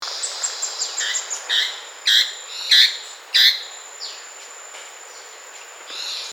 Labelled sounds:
Western Woodhaunter (Automolus virgatus)
- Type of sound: call
- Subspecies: assimilis
- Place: Rio Silanche, Pedro Vicente Maldonado, Pichincha, Ecuador
- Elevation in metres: 400
- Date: 2008-01-14 11:00